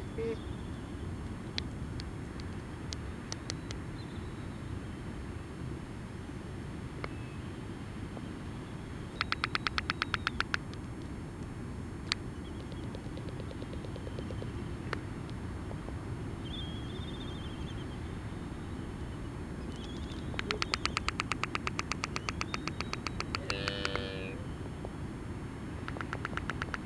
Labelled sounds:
Black-footed Albatross (Phoebastria nigripes)
- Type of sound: call